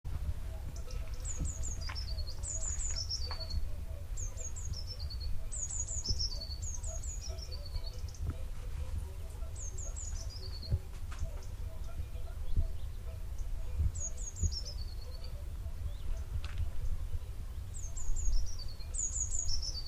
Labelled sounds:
Eurasian Blue Tit (Cyanistes caeruleus)
- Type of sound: song
- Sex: male
- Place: castillo de las guardas, sevilla, andalucía, Spain
- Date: 2014-10-03
- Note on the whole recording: Two males. Mediterranean forest with Quercus Ilex, Olea Europaea and bush of Genista, Cytisus ant another species. Dos machos. Bosque mediterráneo principalmente de encinas y olivos con matorral de retama, aulaga y otras especies